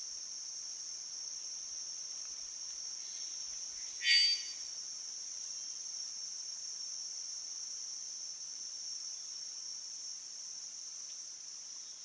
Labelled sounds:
Three-wattled Bellbird (Procnias tricarunculatus)
- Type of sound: song